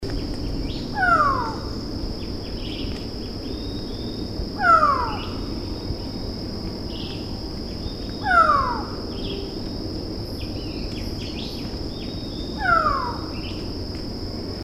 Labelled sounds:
Collared Forest Falcon (Micrastur semitorquatus)
- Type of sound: call
- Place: São José dos Campos, São Paulo, Brazil
- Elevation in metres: 600
- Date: 2013-01-24 08:30